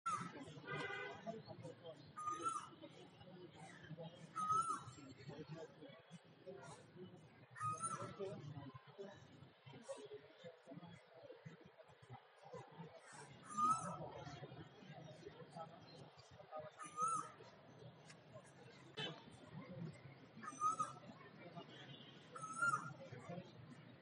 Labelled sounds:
Asian Koel (Eudynamys scolopaceus)
- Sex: male
- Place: Chandrima Udyan (near Dhaka), Dhaka District, Dhaka Division, Bangladesh
- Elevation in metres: 20
- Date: 2019-01-31 11:30